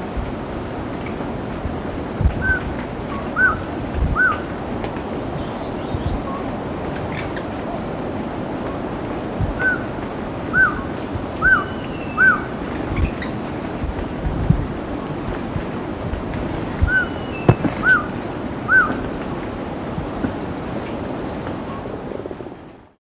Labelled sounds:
Masked Trogon (Trogon personatus)
- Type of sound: song